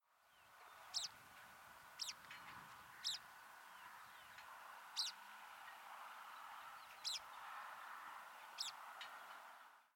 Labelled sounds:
Richard's Pipit (Anthus richardi)
- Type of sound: flight call
- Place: Wamm Farms, Dibba Al Fujairah, Fujairah, United Arab Emirates
- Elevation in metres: 20
- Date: 2019-10-11 10:00
- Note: Single bird, seen on edge of cut grass and then flying and calling